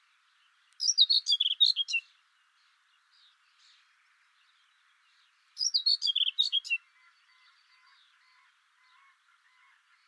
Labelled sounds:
Common Whitethroat (Curruca communis)
- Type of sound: song
- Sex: male
- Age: adult
- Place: Landkreis Dahme-Spreewald (near Heidesee), Brandenburg, Germany
- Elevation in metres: 40
- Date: 2023-05-26 06:24